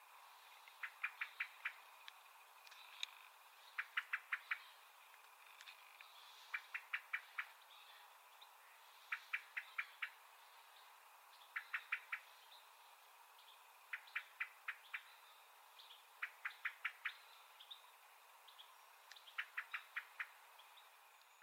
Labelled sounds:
Common Blackbird (Turdus merula)
- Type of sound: call
- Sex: male
- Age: juvenile
- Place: Comines-Warneton, Ploegsteert, RNOP, Hainaut, Wallonie, Belgium
- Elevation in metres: 20
- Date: 2021-01-09 10:00
- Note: FIMORA : détaché son et ensuite AUDACITY Filtre passe-haut 1000 HZ et 24 dB